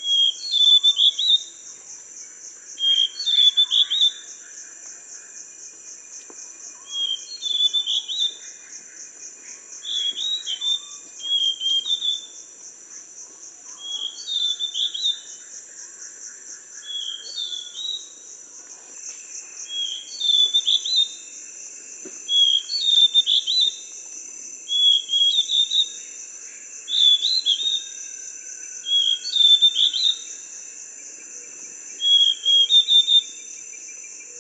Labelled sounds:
Forest Robin (Stiphrornis erythrothorax)
- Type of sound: song